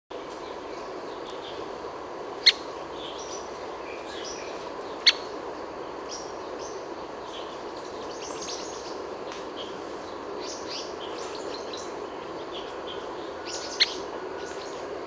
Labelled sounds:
Grey-capped Pygmy Woodpecker (Yungipicus canicapillus)
- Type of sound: song
- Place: Botany Garden of Endemic Species Research Institude, Jiji Township, Nantou County, Taiwan Province, Taiwan
- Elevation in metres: 260
- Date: 2018-03-16 07:28
- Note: Telinga Stereo MK2 with Tascam DR-100MKIII ~15m far from microphone